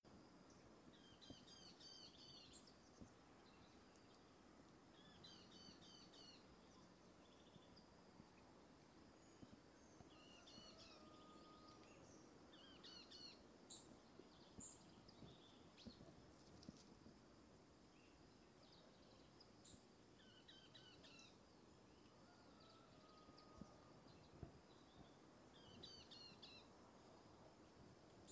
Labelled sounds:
Unicolored Antwren (Myrmotherula unicolor)
- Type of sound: call
- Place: Guaramirim, Guaramirim, Santa Catarina, Brazil
- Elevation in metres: 20
- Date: 2018-07-29 09:00